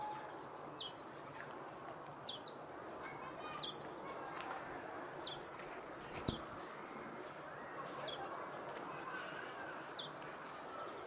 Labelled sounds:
Hume's Leaf Warbler (Phylloscopus humei)
- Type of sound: call
- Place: Minab, Hormozgan Province, Iran
- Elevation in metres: 40
- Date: 2019-02-06 17:00